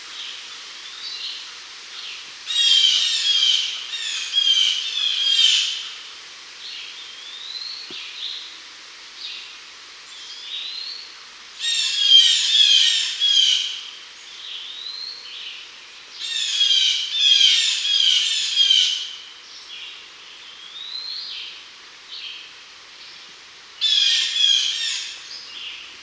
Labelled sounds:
Blue Jay (Cyanocitta cristata)
- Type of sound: call